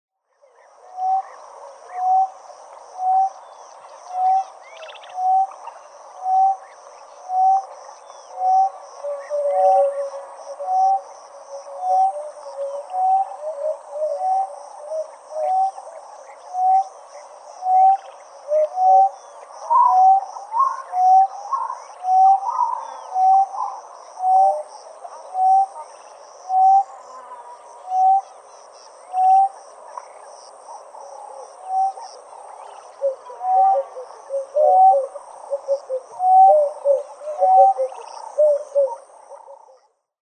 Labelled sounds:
Red-chested Flufftail (Sarothrura rufa)
- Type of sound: song
- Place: Nylsvley Nature Reserve, Limpopo, South Africa
- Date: 2013-02-02 17:00